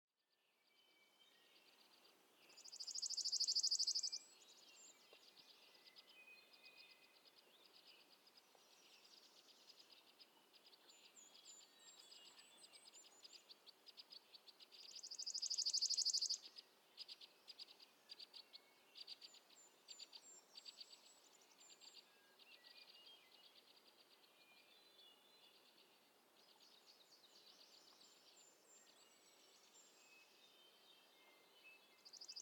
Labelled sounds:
Palm Warbler (Setophaga palmarum)
- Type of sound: song
- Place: Little River Road, East Of Line Lot Road, Canada
- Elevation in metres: 20
- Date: 2021-07-18 06:27